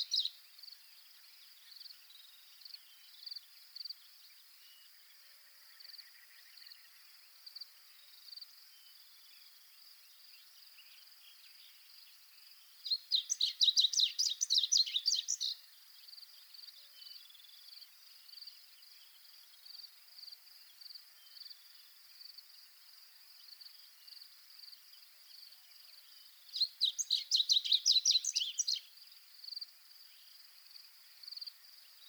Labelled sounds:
Varied Bunting (Passerina versicolor)
- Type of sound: song